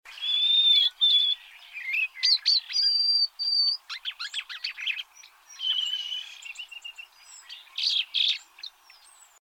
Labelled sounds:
Harris's Sparrow (Zonotrichia querula)
- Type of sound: song
- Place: Grand Island, NE, United States
- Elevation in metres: 550
- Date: 2008-03-22 13:30